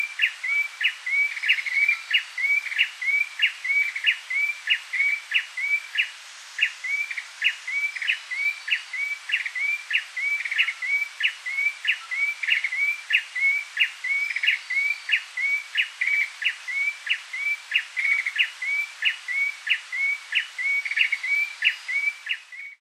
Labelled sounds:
Rufous-tailed Tailorbird (Orthotomus sericeus)
- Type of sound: song
- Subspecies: hesperius
- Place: Hutan Lipur Ampang (Taman Rimba Ampang), Malaysia
- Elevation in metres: 130
- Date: 2015-06-15 09:30